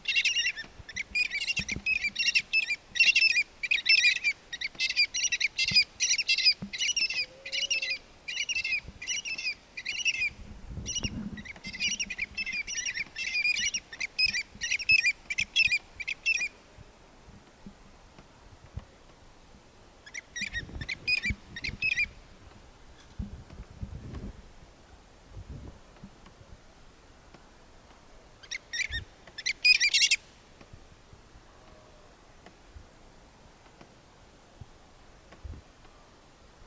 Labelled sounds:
Orange River Francolin (Scleroptila gutturalis)
- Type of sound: call